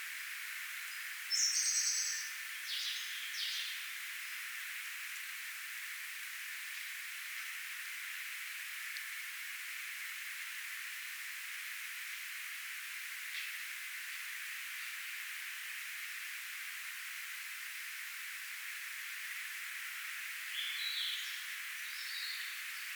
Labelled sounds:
Siberian Blue Robin (Larvivora cyane)
- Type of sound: song